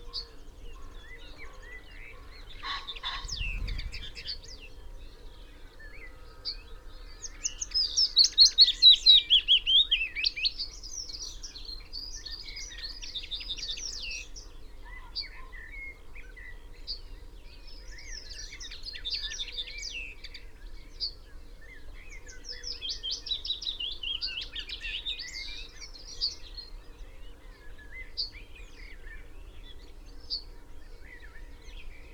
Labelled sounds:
Willow Warbler (Phylloscopus trochilus)
- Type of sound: song